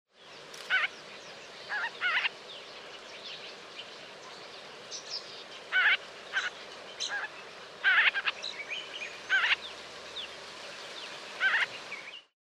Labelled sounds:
Dark-capped Bulbul (Pycnonotus tricolor)